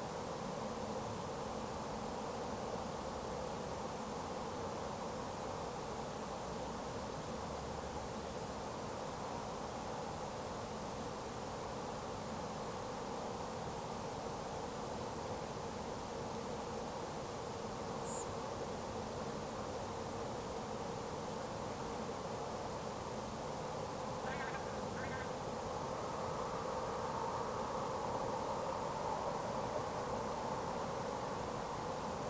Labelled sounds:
Tundra Bean Goose (Anser serrirostris)
- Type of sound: nocturnal flight call